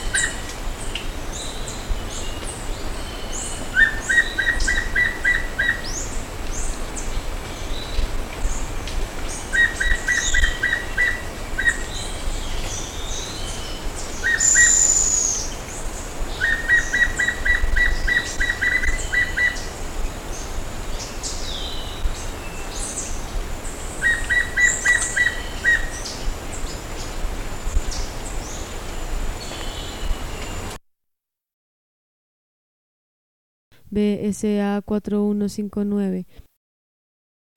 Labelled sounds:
Wing-barred Piprites (Piprites chloris)